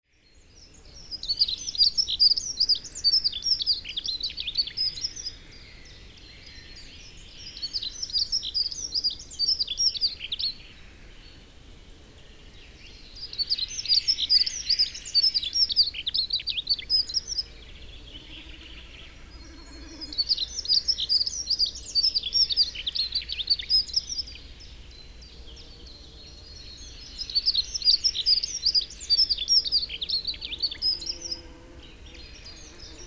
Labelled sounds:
Dunnock (Prunella modularis)
- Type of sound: song
- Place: Tähemaa, Vara Parish, Tartumaa, Estonia
- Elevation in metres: 30
- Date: 2014-04-26 09:00